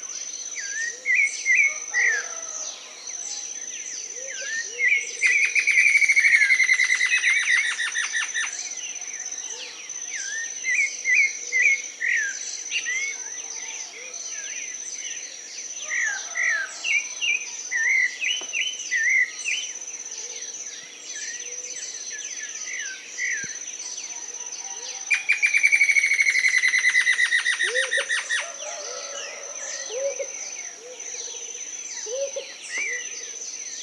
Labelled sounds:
Straight-billed Woodcreeper (Dendroplex picus)
- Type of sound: song